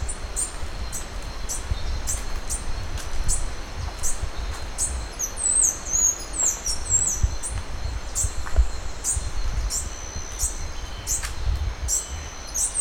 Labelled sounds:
Orange-billed Sparrow (Arremon aurantiirostris)
- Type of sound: song